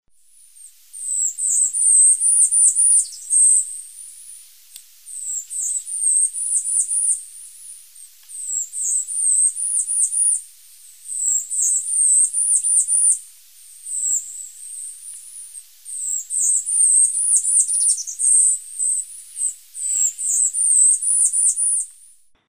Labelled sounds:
Tanager Finch (Oreothraupis arremonops)
- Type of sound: duet, song
- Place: Pichincha: Tandayapa ridge 3 km SSW Tandayapa, Ecuador
- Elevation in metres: 2300